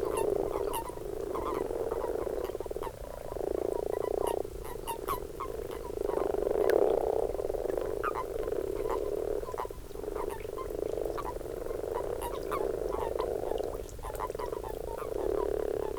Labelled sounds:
Common Frog (Rana temporaria)
- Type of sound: advertisement call